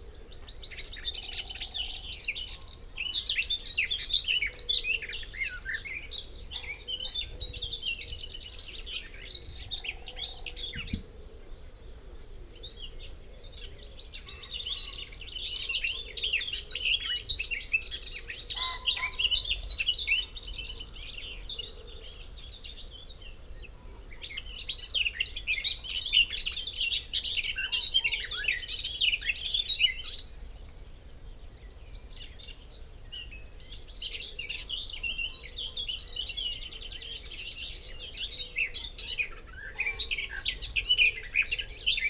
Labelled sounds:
Garden Warbler (Sylvia borin)
- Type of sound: song